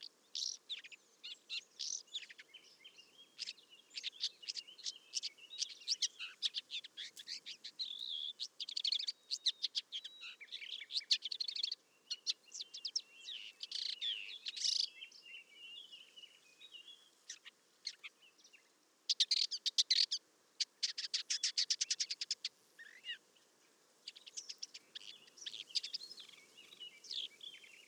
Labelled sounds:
Woodchat Shrike (Lanius senator)